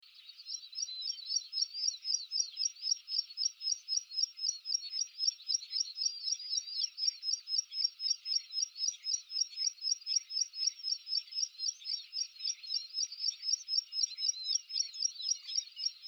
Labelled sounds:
Plain Prinia (Prinia inornata)
- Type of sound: song
- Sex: male
- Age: adult
- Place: Shanghai, Cape Nanhui, China
- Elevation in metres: 0
- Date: 2021-05-05 04:48